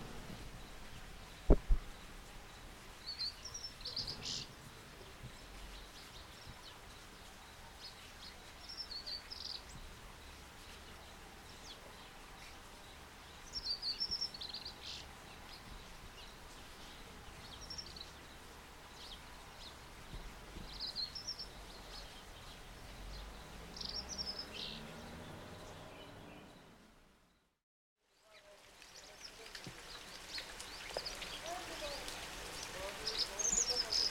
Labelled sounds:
Radde's Accentor (Prunella ocularis)
- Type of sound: song